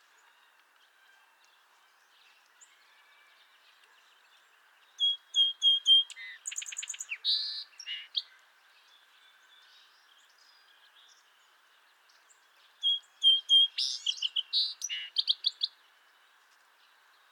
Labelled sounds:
Song Sparrow (Melospiza melodia)
- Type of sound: song